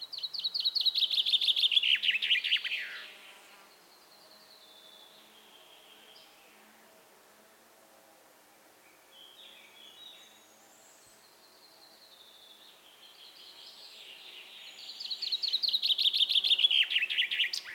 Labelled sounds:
Common Chaffinch (Fringilla coelebs)
- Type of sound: song